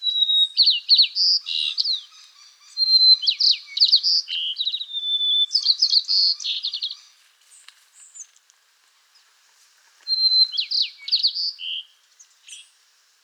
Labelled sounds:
White-crowned Sparrow (Zonotrichia leucophrys)
- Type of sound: song